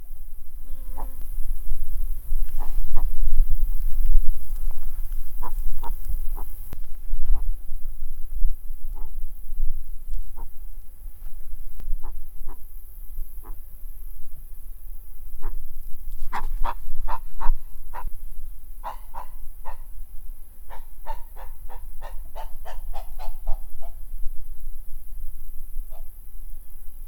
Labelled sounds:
Bare-throated Tiger Heron (Tigrisoma mexicanum)
- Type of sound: call
- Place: Finca Bayano (La Jagua Marsh), Panama
- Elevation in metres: 0
- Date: 2018-12-01 11:19
- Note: Immature tiger-heron was foraging by a small canal, and I walked alongside it about 25 m away. He croaked repeatedly, then flushed (at 0:15)